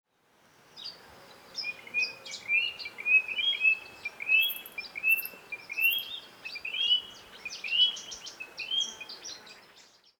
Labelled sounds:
White-browed Robin-Chat (Cossypha heuglini)
- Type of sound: song
- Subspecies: heuglini
- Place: Tartar Falls, West Pokot County, Kenya
- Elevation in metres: 1800
- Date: 2018-11-09 11:30